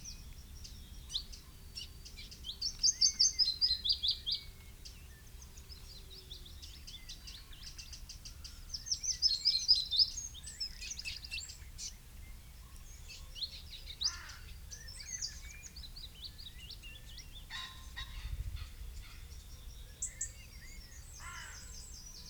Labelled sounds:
Willow Warbler (Phylloscopus trochilus)
- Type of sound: call, song
- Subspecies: trochilus
- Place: Ryedale District, (near West Lutton), North Yorkshire, England, United Kingdom
- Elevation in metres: 100
- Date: 2020-04-11 07:24